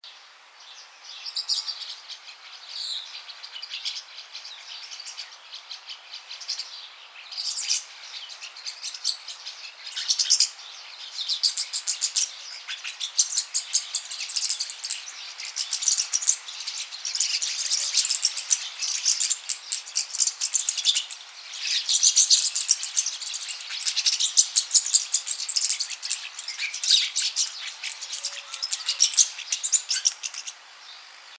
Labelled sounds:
Rosy Starling (Pastor roseus)
- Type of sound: song
- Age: adult
- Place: Otok Pag, Vlašići and environment, Croatia
- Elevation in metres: 10
- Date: 2022-05-26 19:15
- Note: Rosy Starlings could be seen (and heard) every day feeding and communicating in Morus trees near church in the old part of the village